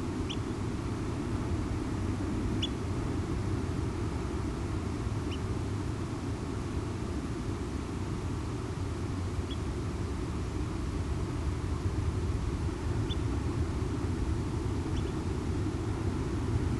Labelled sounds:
Eurasian Oystercatcher (Haematopus ostralegus)
- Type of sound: nocturnal flight call